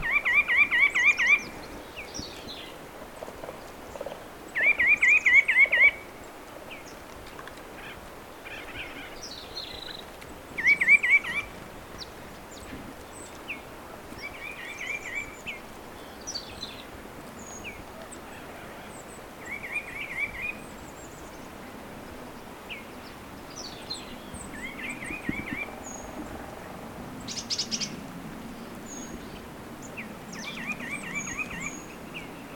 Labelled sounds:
White-breasted Nuthatch (Sitta carolinensis)
- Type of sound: call
- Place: Winston Springs, San Gabriel Mountains, Los Angeles County, California, United States
- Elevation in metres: 2000
- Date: 2018-03-29 15:25